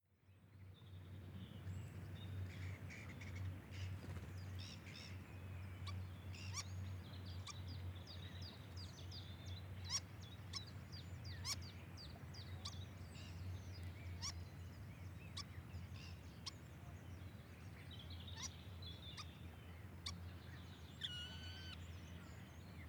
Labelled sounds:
Common Starling (Sturnus vulgaris)
- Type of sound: song
- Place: Ludwigsburg (near Vaihingen an der Enz), Stuttgart, Baden-Württemberg, Germany
- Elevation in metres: 220
- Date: 2019-04-02 18:39
- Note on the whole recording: Perched on small tree in fruit orchard between river Enz and forest. Occasionally on ground for a quick snack. Recorded shortly before a thunderstorm. High-pass filter 75 Hz 48 dB